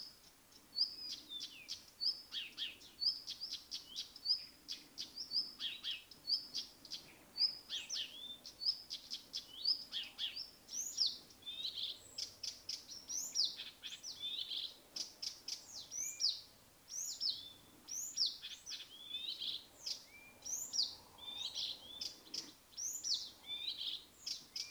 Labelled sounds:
Blyth's Reed Warbler (Acrocephalus dumetorum)
- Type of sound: song